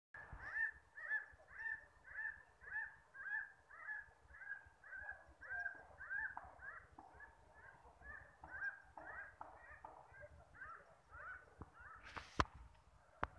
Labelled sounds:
Augur Buzzard (Buteo augur)
- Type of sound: flight call
- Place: olasiti arusha, Tanzania
- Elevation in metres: 1300
- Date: 2018-05-24 11:26
- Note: one of the two birds seen calling near cultivations